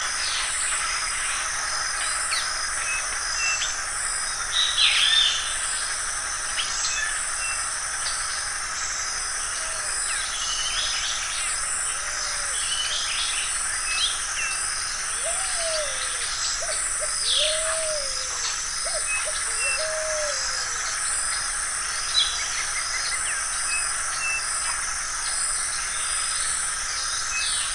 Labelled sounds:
Greater Ani (Crotophaga major)
- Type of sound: call
- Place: Finca Vuelta Larga, Sucre, Venezuela
- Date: 2003-07-29 07:15
- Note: ID certainty 100%. (Archiv. tape 173 side A track 30 seq. B)